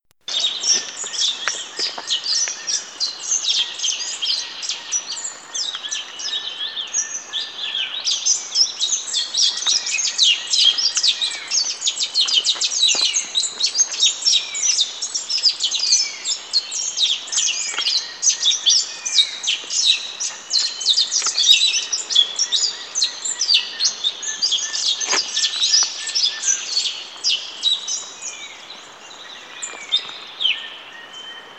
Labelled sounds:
Orange-throated Tanager (Wetmorethraupis sterrhopteron)
- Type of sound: song
- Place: Shaime cutoff road, Zamora-Chinchipe, Ecuador
- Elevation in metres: 940
- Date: 2011-08-13 7:00
- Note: Song from three bird that responded agressively to playback. Same birds as XC86220